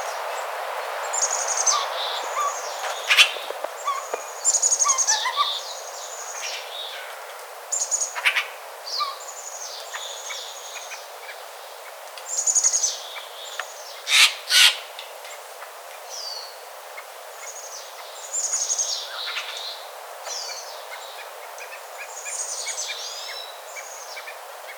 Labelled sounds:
Canada Jay (Perisoreus canadensis)